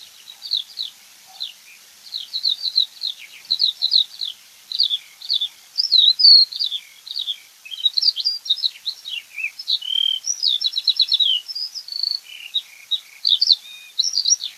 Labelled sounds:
Eurasian Skylark (Alauda arvensis)
- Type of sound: song